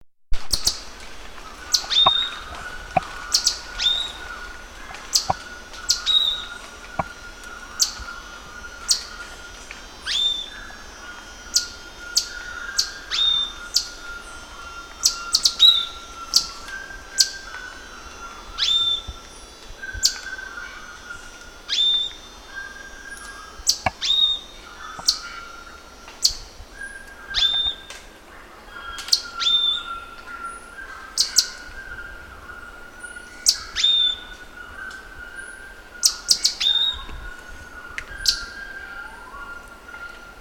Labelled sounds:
Black-throated Antbird (Myrmophylax atrothorax)
- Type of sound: call
- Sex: female
- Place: Caracaraí, Roraima, Brazil
- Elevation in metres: 100
- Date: 2016-01-21 08:30